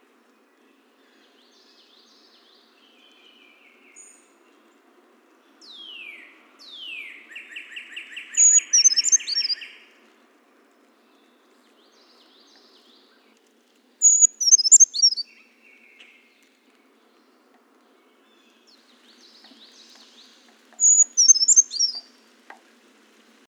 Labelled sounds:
Brown Creeper (Certhia americana)
- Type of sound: song